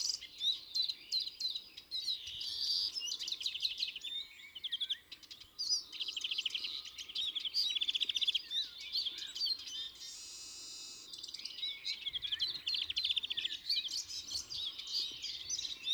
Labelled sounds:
European Greenfinch (Chloris chloris)
- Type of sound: song